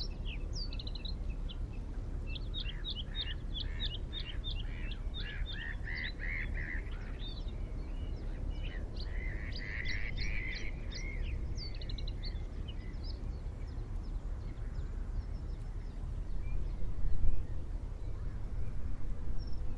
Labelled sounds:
Bluethroat (Luscinia svecica)
- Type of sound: song